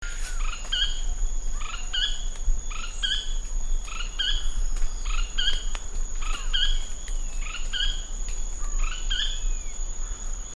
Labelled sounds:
Chestnut-throated Spinetail (Synallaxis cherriei)
- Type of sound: song
- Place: Mata da Sapucaia - Assentamento Costa Rica, Wanderlandia, Tocantins, Brazil
- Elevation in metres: 270
- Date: 2010-01-09 16:00
- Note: More details in article submetted